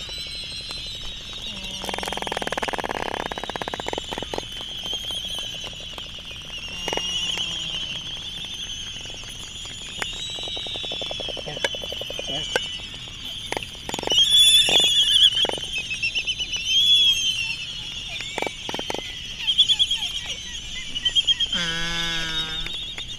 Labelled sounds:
Laysan Albatross (Phoebastria immutabilis)